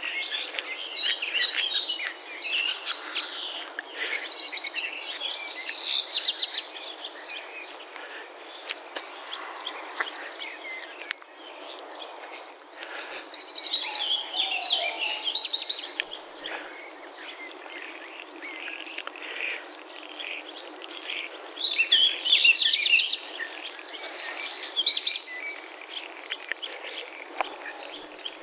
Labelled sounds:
Black Redstart (Phoenicurus ochruros)
- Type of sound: song